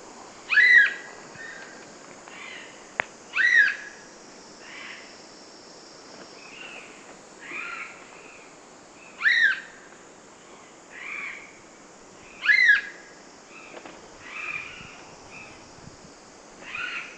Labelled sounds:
Lidth's Jay (Garrulus lidthi)
- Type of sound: call